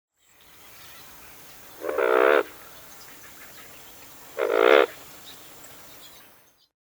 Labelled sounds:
American Coot (Fulica americana)
- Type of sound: call
- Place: Otay Lakes, San Diego Co., California, United States
- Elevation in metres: 140
- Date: 2020-08-19 09:06